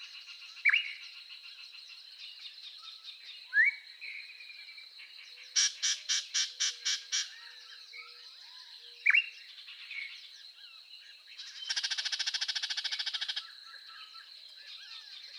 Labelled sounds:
Yellow-breasted Chat (Icteria virens)
- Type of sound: dawn song